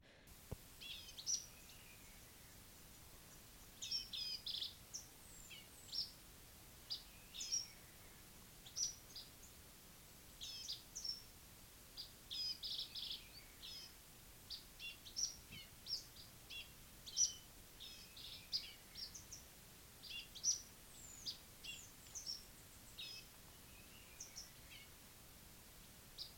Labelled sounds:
Orange-bellied Euphonia (Euphonia xanthogaster)
- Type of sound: song
- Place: Nariño, Ricaurte, Reserva Natural La Planada, Al sur de Ricaurte, Colombia
- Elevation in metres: 1800
- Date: 1992-06-21